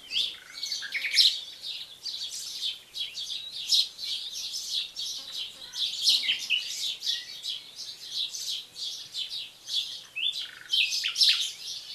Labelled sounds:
House Sparrow (Passer domesticus)